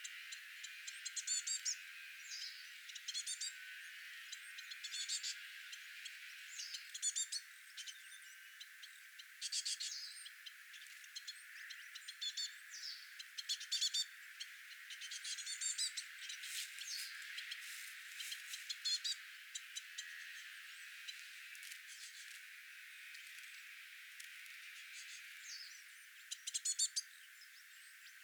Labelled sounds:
Coal Tit (Periparus ater)
- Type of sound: call